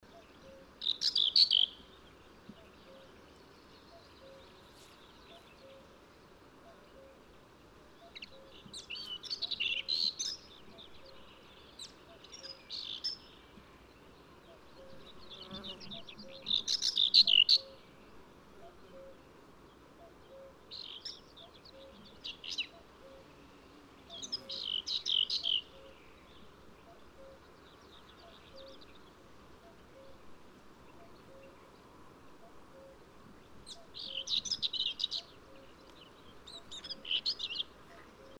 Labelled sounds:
Common Whitethroat (Curruca communis)
- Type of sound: abberant, song
- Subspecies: communis
- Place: Werbeliner See, near Delitz, Sachsen, Germany
- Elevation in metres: 110
- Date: 2014-06-02 14:30
- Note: abberant song of a probably deaf bird – same individual in XC344649, XC344648